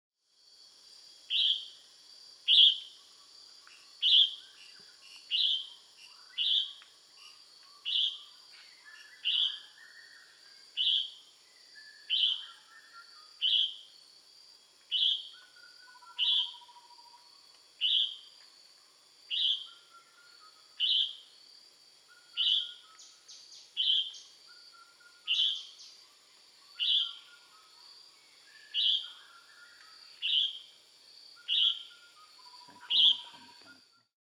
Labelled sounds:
Yellow-bellied Bulbul (Alophoixus phaeocephalus)
- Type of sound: call
- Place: Swamp loop. Taman Negara, Pahang, Malaysia
- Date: 2014-06-04 17:00